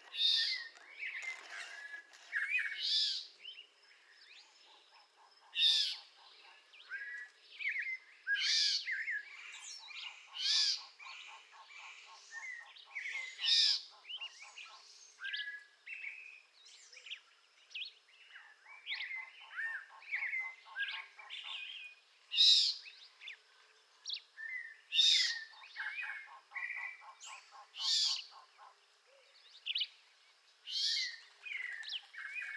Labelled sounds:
Yellow-green Vireo (Vireo flavoviridis)
- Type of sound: call